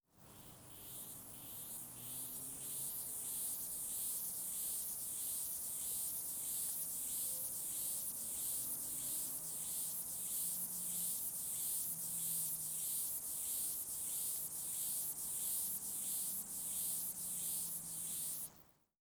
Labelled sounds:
Stripe-winged Grasshopper (Stenobothrus lineatus)
- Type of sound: calling song
- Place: Soldeu, Ariège, Canillo, Andorra
- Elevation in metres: 2100
- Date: 2023-08-23 12:35
- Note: High-pass filtered. f3 + so02 stereo (em258) + 2x vxlr pro